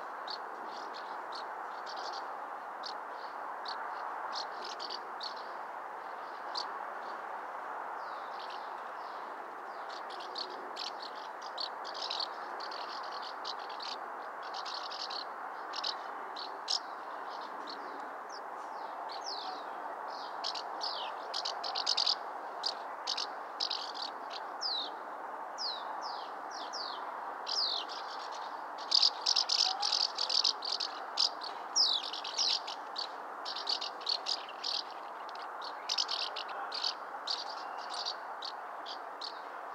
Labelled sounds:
Common House Martin (Delichon urbicum)
- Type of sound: flight call